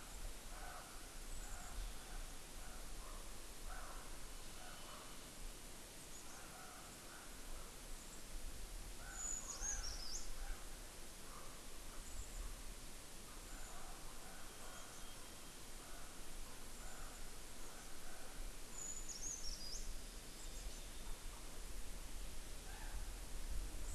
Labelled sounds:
Brown Creeper (Certhia americana)
- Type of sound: song